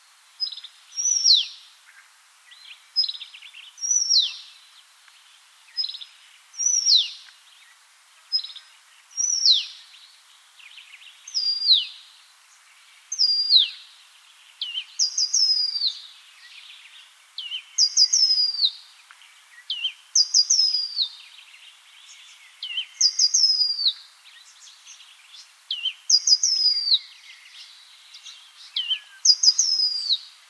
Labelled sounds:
Mountain Wagtail (Motacilla clara)
- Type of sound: song